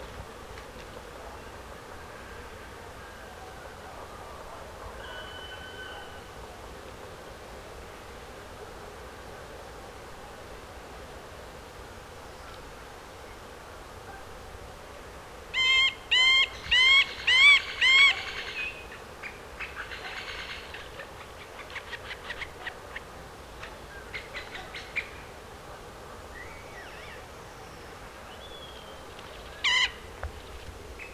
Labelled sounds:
Middle Spotted Woodpecker (Dendrocoptes medius)